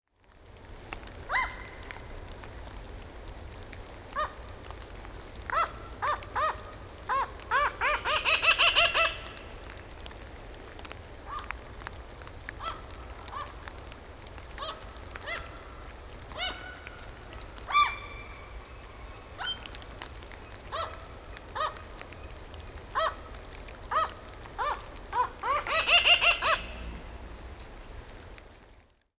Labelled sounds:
Common Gull (Larus canus)
- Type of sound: call
- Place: Ludvika Municipality, Dalarna County, Sweden
- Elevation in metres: 320
- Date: 2022-05-26 21:30